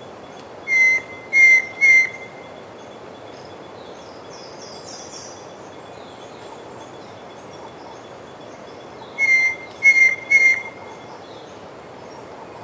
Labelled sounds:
White-bellied Antpitta (Grallaria hypoleuca)